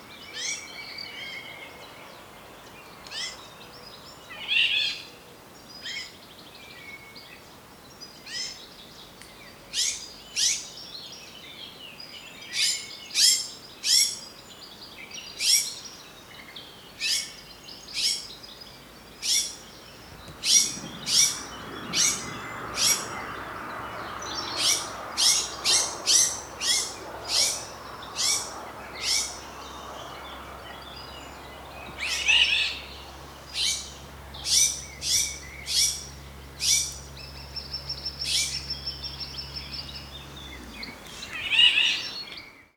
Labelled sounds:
Iberian Magpie (Cyanopica cooki)
- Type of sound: call